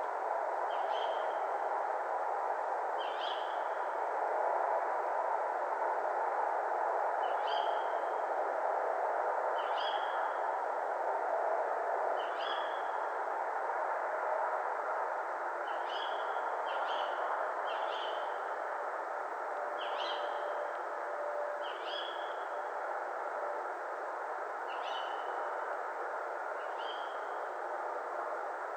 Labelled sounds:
Tawny Owl (Strix aluco)
- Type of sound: call